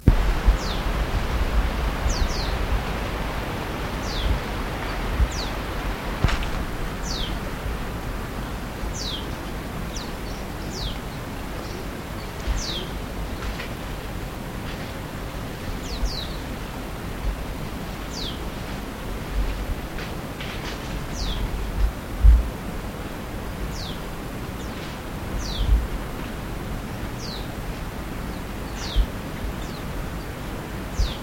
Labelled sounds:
Ambon White-eye (Zosterops kuehni)
- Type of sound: call
- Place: Ambon, Indonesia
- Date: 1998-03-06
- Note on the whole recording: Previously published on AVoCet as AV5738. Certainty: 100%. ID determined by: not specifically indicated; recordist normally sees birds recorded and indicates if any question. GPS: estimate from Google Earth. Habitat: quite good scrubby forest, some kibun